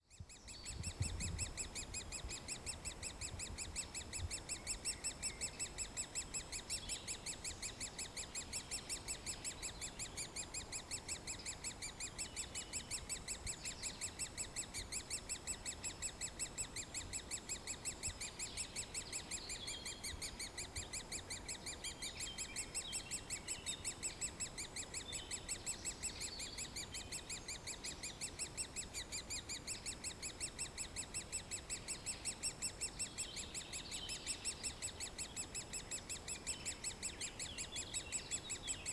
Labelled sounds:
Great Spotted Woodpecker (Dendrocopos major)
- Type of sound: begging call, call
- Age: adult, nestling
- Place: Gmina Wyry (near Wyry), mikołowski, śląskie, Poland
- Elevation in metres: 260
- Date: 2020-05-23 19:20
- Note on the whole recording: Mixed forest, ZOOM H1n